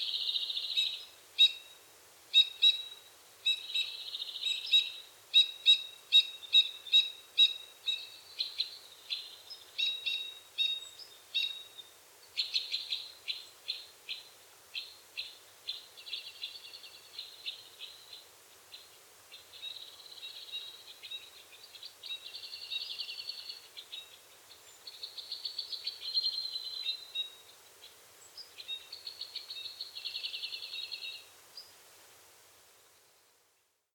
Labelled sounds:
Two-barred Crossbill (Loxia leucoptera)